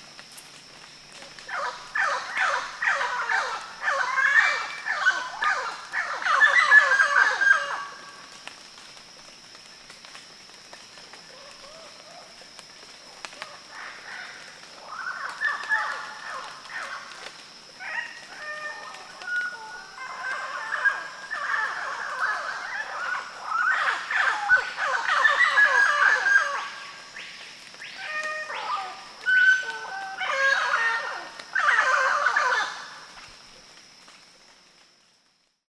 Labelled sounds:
Red-browed Amazon (Amazona rhodocorytha)
- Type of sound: canto